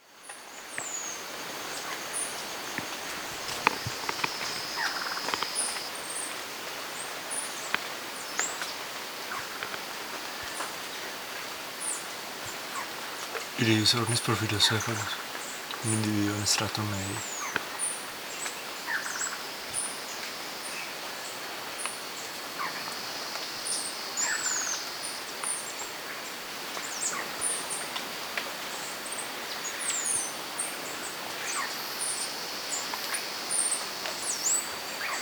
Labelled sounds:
Purplish-mantled Tanager (Iridosornis porphyrocephalus)
- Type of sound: song
- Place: Antioquia, Municipio de Yarumal, Vereda Corcovado, carretera entre el Alto de Ventanas y el Cedro, Finca Villa Nueva., Colombia
- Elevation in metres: 2100
- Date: 2013-05-23 06:30
- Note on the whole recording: En estrato medio.Reference:OHMYA _0465